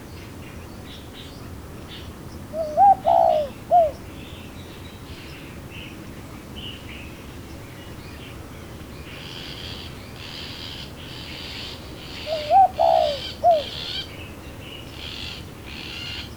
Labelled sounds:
Spotted Dove (Spilopelia chinensis)
- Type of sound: song